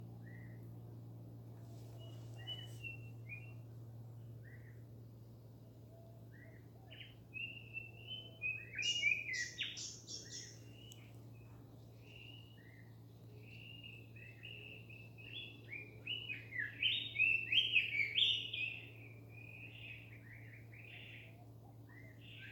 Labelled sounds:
Grey Whistler (Pachycephala simplex)
- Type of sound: song
- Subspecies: simplex
- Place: Tiwi, City of Darwin, Northern Territory, Australia
- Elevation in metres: 10
- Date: 2023-03-23 07:54